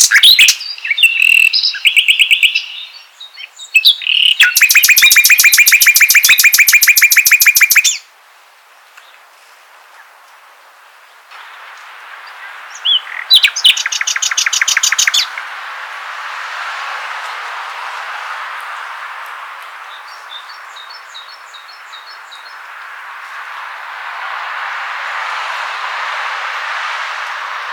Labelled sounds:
Common Nightingale (Luscinia megarhynchos)
- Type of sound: song